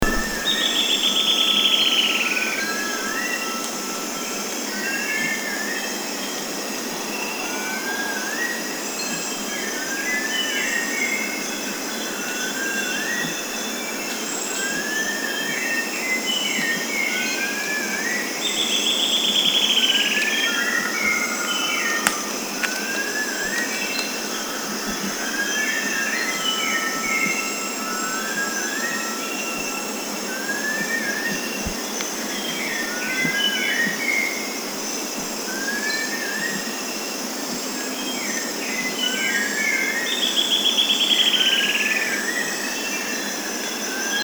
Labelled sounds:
Inambari Woodcreeper (Lepidocolaptes fatimalimae)
- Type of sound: song
- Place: Ramal Seringal Cachoeira, Xapuri, Acre, Brazil
- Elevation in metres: 260
- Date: 2013-06-25 06:00